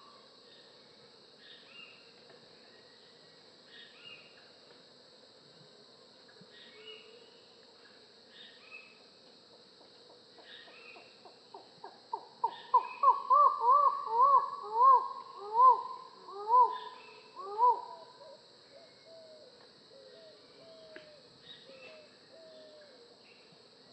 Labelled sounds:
Collared Forest Falcon (Micrastur semitorquatus)
- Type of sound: call